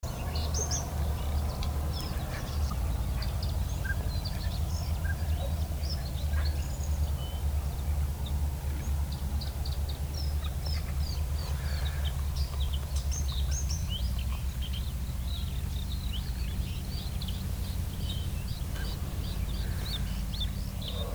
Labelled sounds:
Northern Pintail (Anas acuta)
- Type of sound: flight call
- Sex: male
- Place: Khromtau District, Aktobe, Kazakhstan
- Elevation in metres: 260
- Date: 2014-04-27 19:30